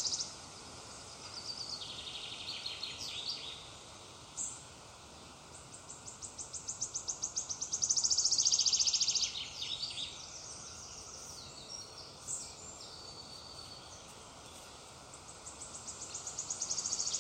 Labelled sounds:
Wood Warbler (Phylloscopus sibilatrix)
- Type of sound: song